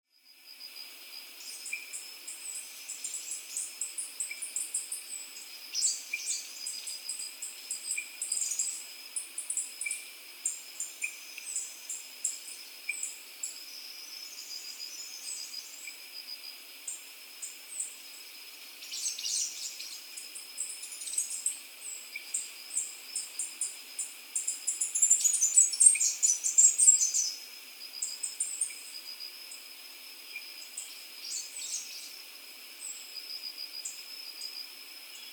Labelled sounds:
Three-striped Warbler (Basileuterus tristriatus)
- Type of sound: call, song
- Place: Reserva Las Tangaras, Mindo, Pichincha, Ecuador
- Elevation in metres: 1400
- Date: 2013-12-11 15:12
- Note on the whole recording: Two or three individuals foraging. Habitat: secondary forest